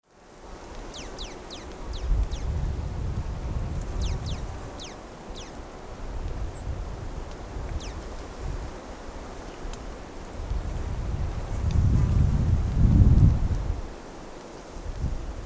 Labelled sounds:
Wine-throated Hummingbird (Selasphorus ellioti)
- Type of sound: call, song
- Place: Cusuco National Park, Honduras
- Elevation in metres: 2055
- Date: 2015-06-15 11:40
- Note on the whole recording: As- XC284822, Song during male territorial display- seen over the course of 40+mins trap-lining between singing perches